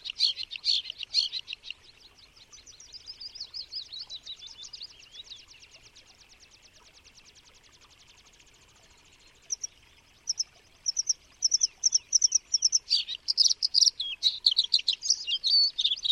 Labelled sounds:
Bluethroat (Luscinia svecica)
- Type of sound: song